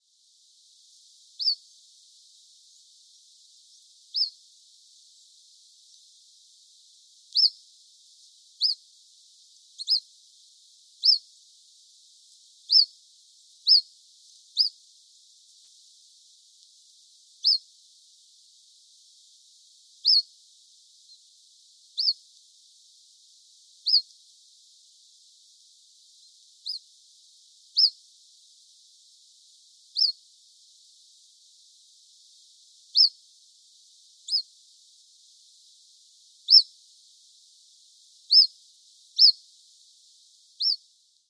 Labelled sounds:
Common Chiffchaff (Phylloscopus collybita)
- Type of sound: call
- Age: juvenile
- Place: Tettnanger Wald FN Bodenseekreis, Germany
- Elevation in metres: 440
- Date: 2014-10-11 13:30